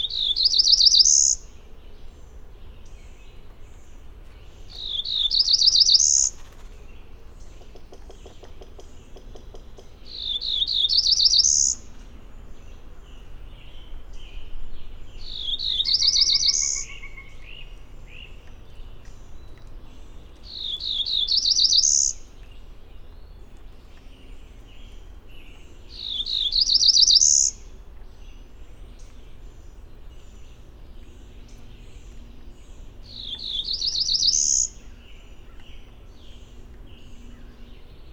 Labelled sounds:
Cerulean Warbler (Setophaga cerulea)
- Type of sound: song